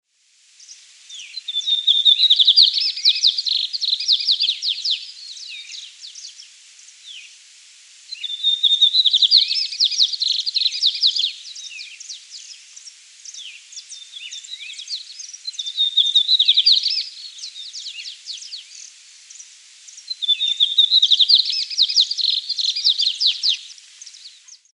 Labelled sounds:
Lined Seedeater (Sporophila lineola)
- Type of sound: song
- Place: Filadelfia, Hotel Florida, Chaco, Argentina
- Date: 2001-03-11